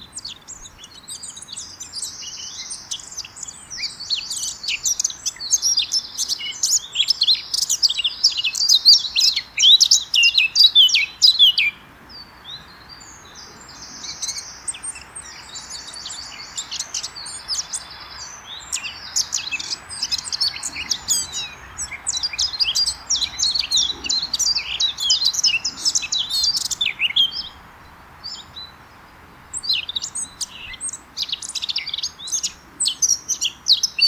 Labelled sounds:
Eurasian Blackcap (Sylvia atricapilla)
- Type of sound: song